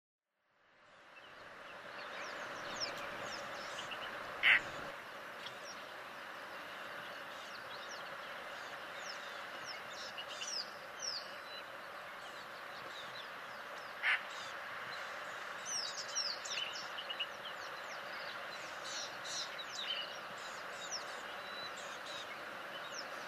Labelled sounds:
Lilac-breasted Roller (Coracias caudatus)
- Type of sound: call
- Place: Mkhuze Game Reserve, Kwazulu-Natal, South Africa
- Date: 2014-11-04 14:00